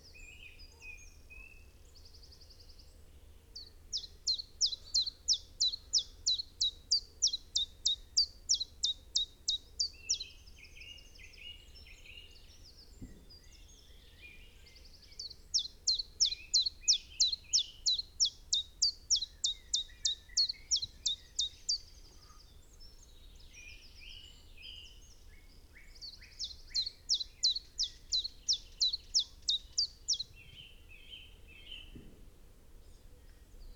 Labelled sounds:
Common Chiffchaff (Phylloscopus collybita)
- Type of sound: song